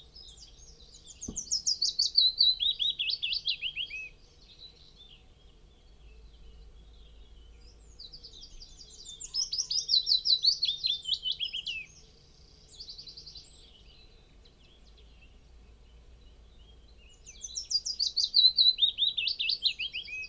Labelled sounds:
Willow Warbler (Phylloscopus trochilus)
- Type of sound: song